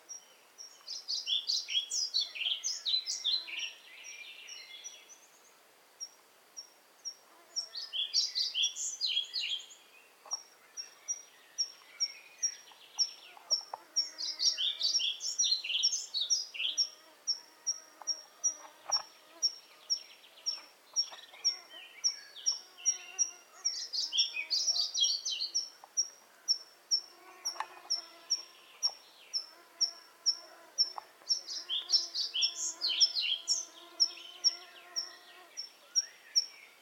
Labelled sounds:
European Pied Flycatcher (Ficedula hypoleuca)
- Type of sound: song
- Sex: male
- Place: Sobibór Forest, Włodawa, włodawski, lubelskie, Poland
- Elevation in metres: 170
- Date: 2022-05-31 19:00
- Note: mixed forest with marshes, such as XC743283